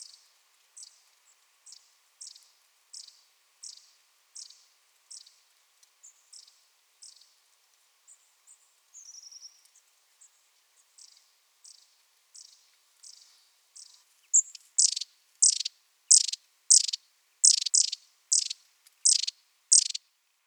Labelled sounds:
Long-tailed Tit (Aegithalos caudatus)